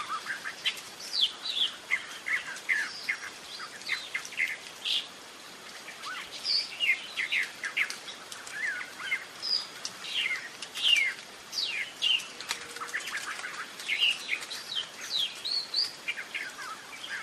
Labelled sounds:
Long-tailed Mockingbird (Mimus longicaudatus)